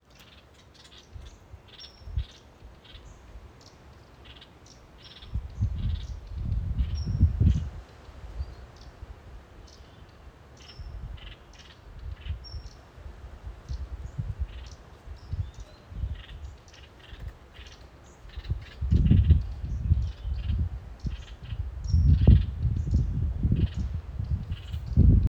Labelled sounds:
Kamchatka Leaf Warbler (Phylloscopus examinandus)
- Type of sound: call
- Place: Dongyin Nursery, Taiwan
- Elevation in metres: 0
- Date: 2023-10-31 08:30